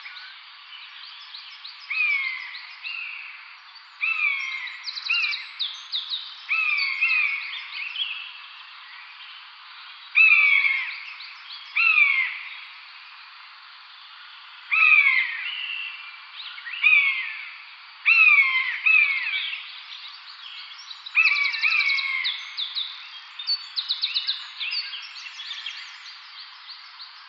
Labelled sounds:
Common Buzzard (Buteo buteo)
- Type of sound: flight call
- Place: Celles-sur-Durolle, Puy-de-Dome, Auvergne, France
- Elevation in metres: 650
- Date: 2013-06-20 10:00